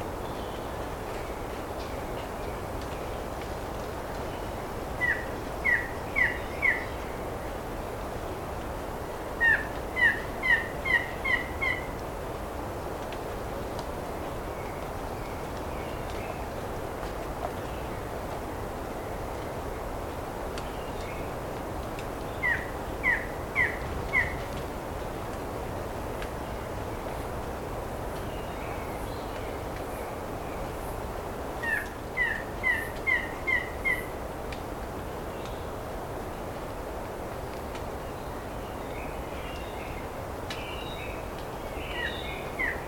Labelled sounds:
Uniform Antshrike (Thamnophilus unicolor)